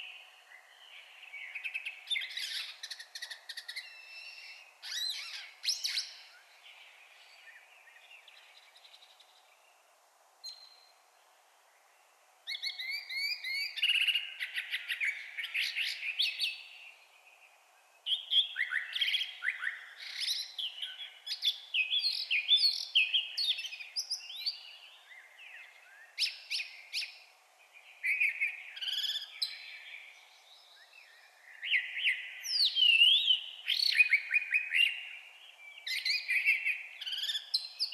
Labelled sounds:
Chinese Blackbird (Turdus mandarinus)